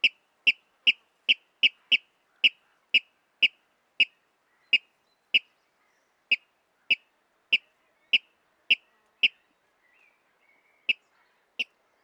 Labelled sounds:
Water Rail (Rallus aquaticus)
- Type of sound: song